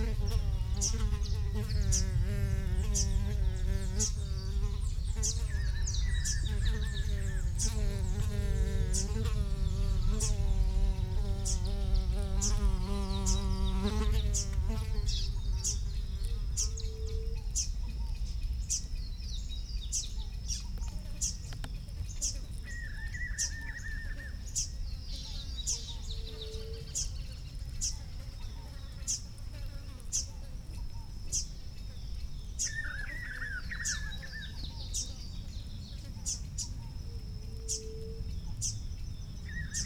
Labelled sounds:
Yellow-bellied Seedeater (Sporophila nigricollis)
- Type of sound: song